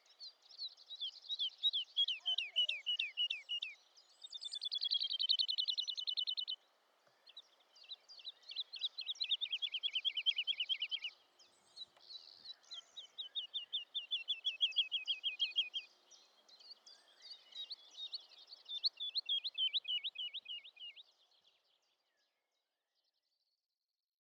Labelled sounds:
Woodlark (Lullula arborea)
- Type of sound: Flight song